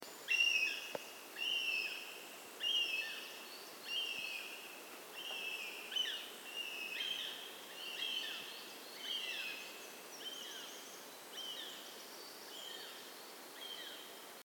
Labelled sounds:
Northern Goshawk (Accipiter gentilis)
- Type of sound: begging call
- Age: juvenile
- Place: Gemeinde Schlins (near Schlins), Feldkirch, Vorarlberg, Austria
- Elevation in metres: 600
- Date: 2015-07-12 08:30
- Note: 2 fledglings circa 100m from eyrie